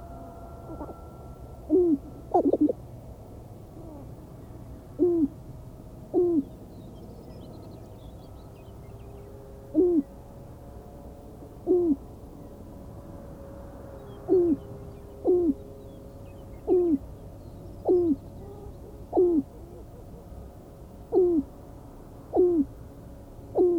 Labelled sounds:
Sharp-tailed Grouse (Tympanuchus phasianellus)